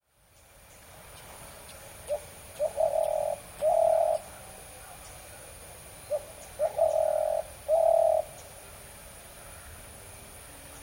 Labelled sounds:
Spotted Dove (Spilopelia chinensis)
- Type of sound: call
- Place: Ernakulam, Kerala, India
- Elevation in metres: 20
- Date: 2016-09-18 08:00